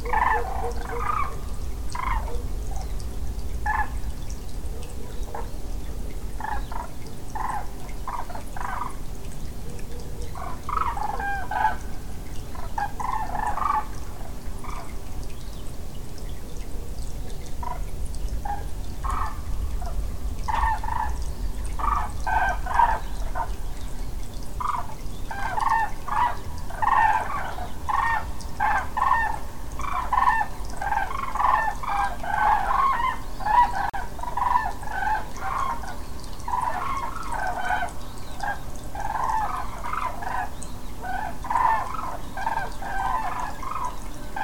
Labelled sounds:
Common Crane (Grus grus)